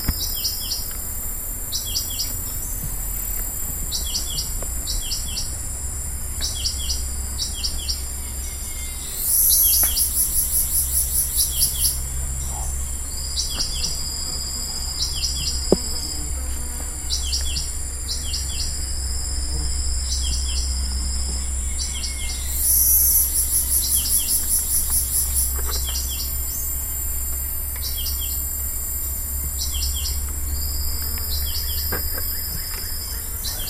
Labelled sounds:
Rose-breasted Chat (Granatellus pelzelni)
- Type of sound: song
- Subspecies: paraensis
- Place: left bank Rio Guama, Com. Menino Jesus, Brazil
- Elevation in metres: 20
- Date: 2015-03-15 09:00